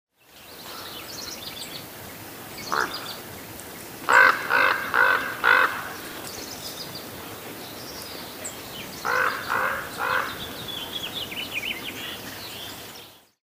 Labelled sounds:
Northern Raven (Corvus corax)
- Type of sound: flight call
- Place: Kitchen Creek Rd, south section, Cleveland National Forest, San Diego County, California, United States
- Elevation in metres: 1300
- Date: 2015-04-08 09:52
- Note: three in tight formation high overhead